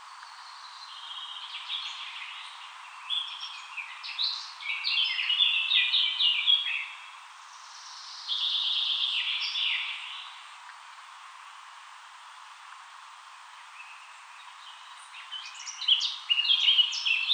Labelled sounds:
Eurasian Blackcap (Sylvia atricapilla)
- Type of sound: song